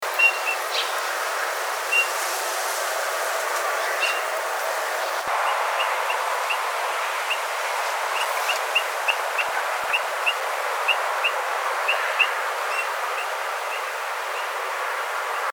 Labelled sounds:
Eurasian Bullfinch (Pyrrhula pyrrhula)
- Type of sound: call
- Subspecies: griseiventris
- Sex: male
- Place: Field Inn, Lake Furen, Nemuro, Hokkaido Prefecture, Japan
- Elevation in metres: 10
- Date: 2013-06-23 13:50
- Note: In the garden of Field Inn, feeding on the ground amongst herbs, calling from fence. Two cuts spliced together